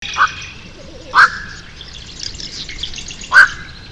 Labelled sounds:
Black-crowned Night Heron (Nycticorax nycticorax)
- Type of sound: call
- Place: Horicon Marsh, Dodge Co, Wisconsin, United States
- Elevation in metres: 263
- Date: 2009-06-20 05:30